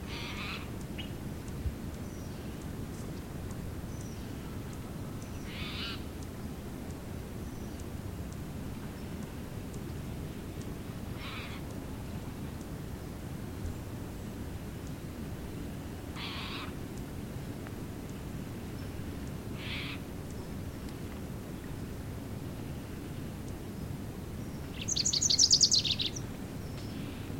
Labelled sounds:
Rufous-crowned Sparrow (Aimophila ruficeps)
- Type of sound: song